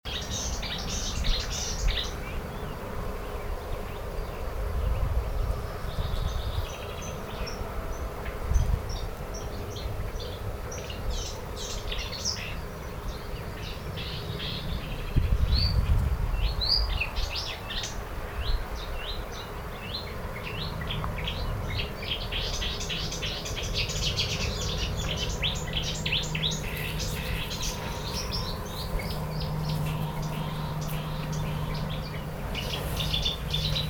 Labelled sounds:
Marsh Warbler (Acrocephalus palustris)
- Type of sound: song
- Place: Hallau, Unterklettgau, Schaffhausen, Switzerland
- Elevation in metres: 420
- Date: 2019-06-13 11:00